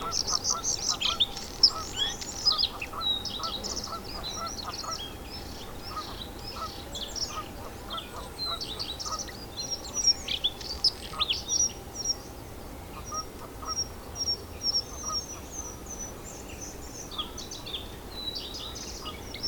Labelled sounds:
Bluethroat (Luscinia svecica)
- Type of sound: song
- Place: Kalmthout, Antwerpen, Vlaanderen, Belgium
- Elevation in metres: 20
- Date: 2018-03-31 00:00